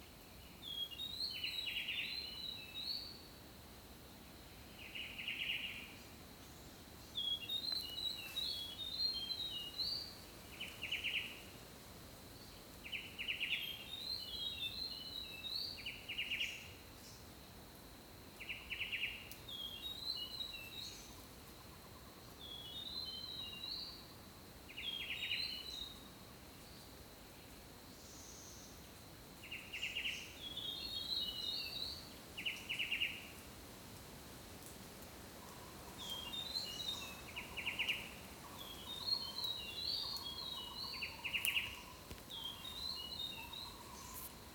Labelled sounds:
Huet's Fulvetta (Alcippe hueti)
- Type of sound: song
- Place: Ming Feng boardwalk trail at Jianfengling, Hainan Sheng, China
- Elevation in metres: 950
- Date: 2024-02-28 08:00